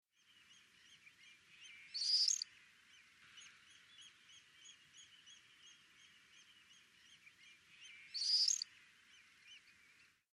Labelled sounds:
Common Swift (Apus apus)
- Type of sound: call
- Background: (Achtergrond: Scholekster)
- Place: Lauwersmeer, Friesland, Netherlands
- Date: 2007-05-18 08:35